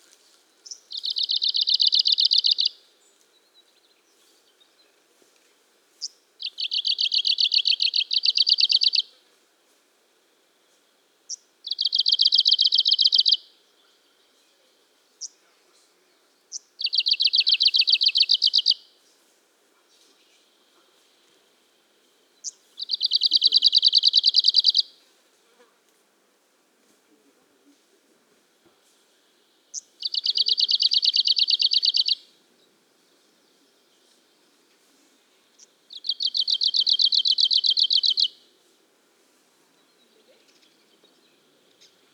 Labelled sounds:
Arctic Warbler (Phylloscopus borealis)
- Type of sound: call, song
- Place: Kabansk, Kabansky District, Buryatiya Republits, Russian Federation
- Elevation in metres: 460
- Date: 2019-06-21 05:00